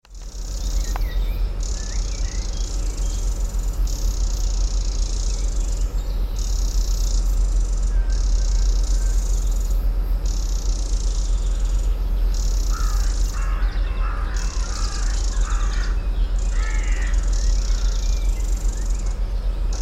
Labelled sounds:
Eurasian Wren (Troglodytes troglodytes)
- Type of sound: alarm call, two wren fending off a robin
- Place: Sisalde, Ames, A Coruña, Galicia, Spain
- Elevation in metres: 30
- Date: 2020-06-15 13:00